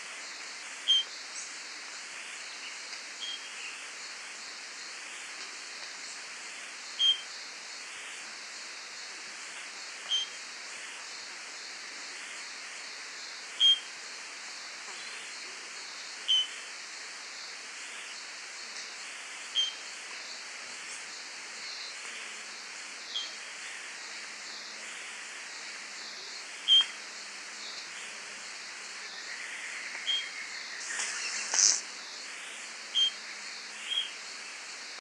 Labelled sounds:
Fiery-capped Manakin (Machaeropterus pyrocephalus)
- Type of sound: song